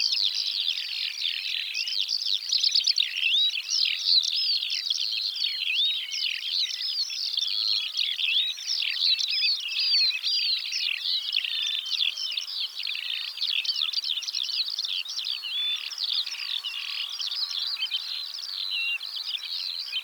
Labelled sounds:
Eurasian Skylark (Alauda arvensis)
- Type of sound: song